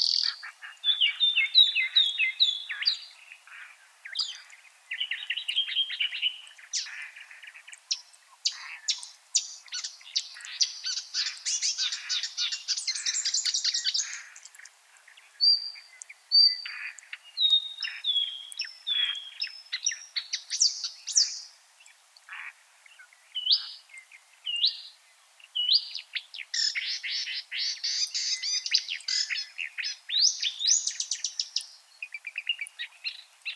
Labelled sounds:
Marsh Warbler (Acrocephalus palustris)
- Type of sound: song